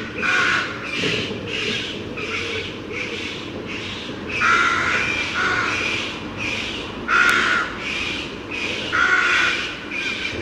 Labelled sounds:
Rook (Corvus frugilegus)